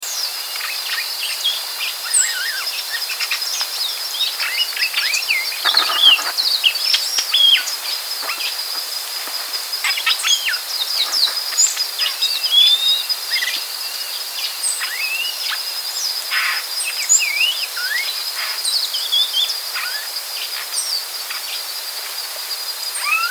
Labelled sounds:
Variable Oriole (Icterus pyrrhopterus)
- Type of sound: song
- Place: Campo mourao, estado do Paraná., Brazil
- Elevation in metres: 700
- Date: 2012-09-06 17:00